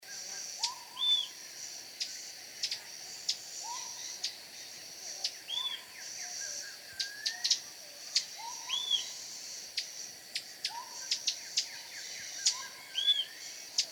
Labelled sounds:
Black-throated Antbird (Myrmophylax atrothorax)
- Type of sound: alarm call
- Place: Rio Chandless, Parque Estadual Chandless, Manoel Urbano, Acre, Brazil
- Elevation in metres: 190
- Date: 2008-02-17 17:00